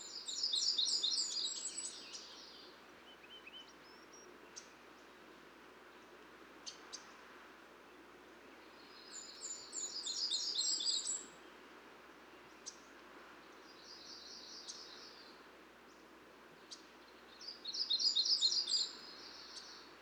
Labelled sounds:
Golden-crowned Kinglet (Regulus satrapa)
- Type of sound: song